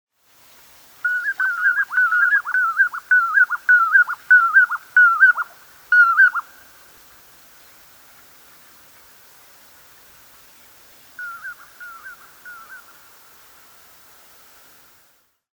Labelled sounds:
Common Poorwill (Phalaenoptilus nuttallii)
- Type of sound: flight song
- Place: Otay Lakes, San Diego Co., California, United States
- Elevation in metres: 140
- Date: 2020-08-26 05:47
- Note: a close flying pair flew nearby singing in flight, perhaps they were disturbed by me walking on a trail where they may have wanted to land